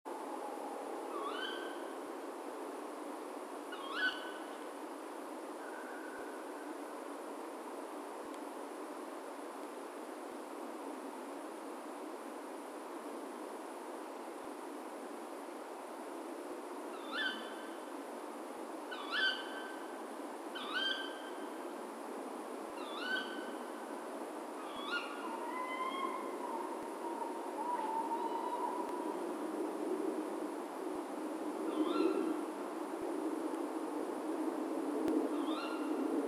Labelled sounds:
Tawny Owl (Strix aluco)
- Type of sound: call, song
- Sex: female, male
- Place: Siebentischwald, Augsburg, Bavarian Swabia, Bavaria, Germany
- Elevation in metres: 500
- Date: 2014-09-04 21:00
- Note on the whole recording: in mixed forest - sound was trapped >> call female --- call, song male This is "PART 1" of 3 from this bird-ID... ("PART 2" is XC195255 ..."PART 3" is XC195256 )